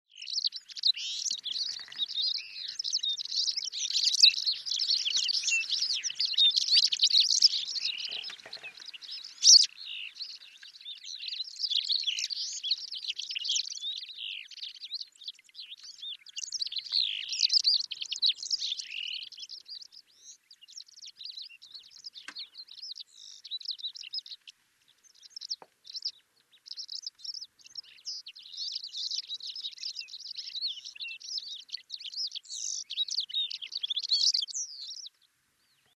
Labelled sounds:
Yellow Canary (Crithagra flaviventris)
- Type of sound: song
- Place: Sani Pass road, Lesotho
- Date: 2014-10-28 13:00